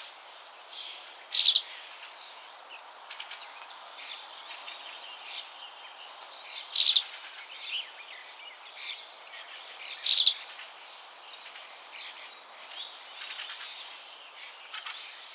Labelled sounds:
White Wagtail (Motacilla alba)
- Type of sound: song